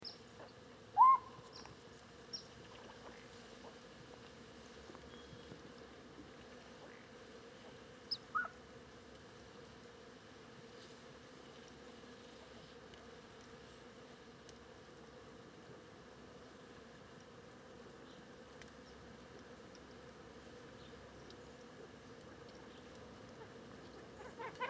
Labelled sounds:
Pied-billed Grebe (Podilymbus podiceps)
- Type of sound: alarm call, call, contact calls
- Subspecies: podiceps
- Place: San Bernardino National Wildlife Refuge, Cochise County, Arizona, United States
- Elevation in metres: 1100
- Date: 2020-02-02 12:03